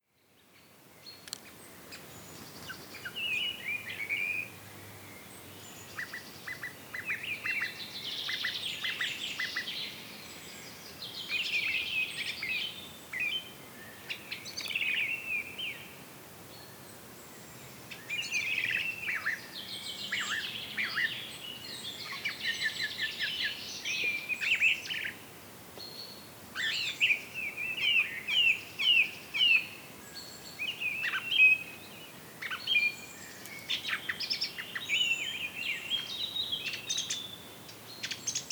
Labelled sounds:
Song Thrush (Turdus philomelos)
- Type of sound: song
- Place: Naturpark Stromberg-Heuchelberg, Baden-Württemberg, Germany
- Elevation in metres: 400
- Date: 2020-04-25 18:29
- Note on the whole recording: Recorded in vicinity of active nest of Northern Goshawk Accipiter gentilis. Unattended recording from frequently used forest track in mixed forest. High-pass filter 75 Hz 48 dB, 400 Hz 6 dB, Volume +10 dB. Equipment: Sony PCM-D100. Extract of XC613799 . Not exact location